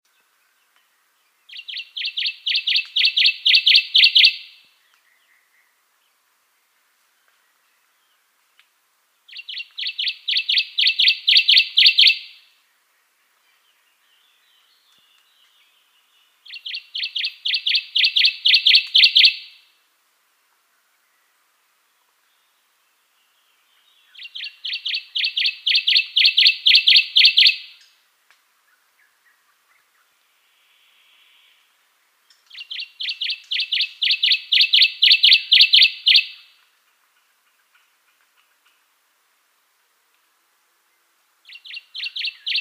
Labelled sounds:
Evergreen Forest Warbler (Bradypterus lopezi)
- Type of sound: song
- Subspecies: usambarae
- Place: Taita Hills, Chawia Forest, Kenya
- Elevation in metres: 1600
- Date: 2009-06-26